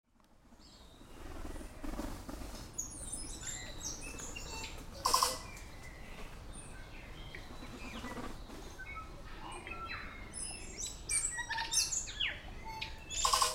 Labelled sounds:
Tui (Prosthemadera novaeseelandiae)
- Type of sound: song
- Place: Waikanae, Kapiti Coast District, Wellington, New Zealand
- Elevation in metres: 10
- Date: 2012-12-14 14:00
- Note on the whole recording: Recorded at Nga Manu Sanctuary at Waikanae on the Kapiti Coast. Example of part of the song range for this dialect on this section of coast, on the south-western North Island. Directly across from this location, off the coast is the large sanctuary island of Kapiti. I'm planning a trip over to the island in 2024 to see if the Kaipti Island dialect is the same as the coast dialect. I have listened to historical recordings of Tui on Kapiti Island recorded about 60 years ago. That particular dialect no longer exists anywhere in New Zealand, showing that the regional dialects change not only geographically, but over time too